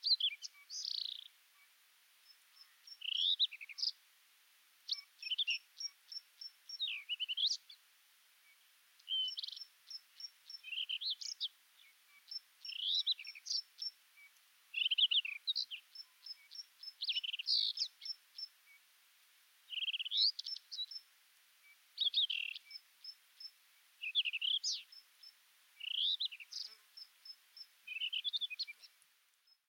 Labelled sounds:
Rufous-tailed Scrub Robin (Cercotrichas galactotes)
- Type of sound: song